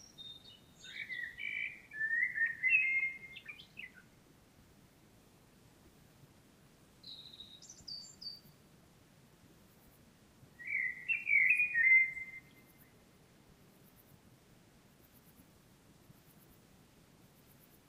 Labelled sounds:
Common Blackbird (Turdus merula)
- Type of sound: song